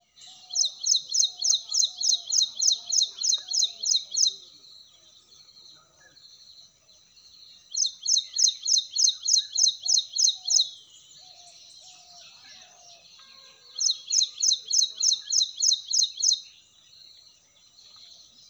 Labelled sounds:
Ashy Prinia (Prinia socialis)
- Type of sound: song
- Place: Sahyadri Conservation & Research Organization, Shirgaon, India
- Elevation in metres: 60
- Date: 2022-09-23 08:30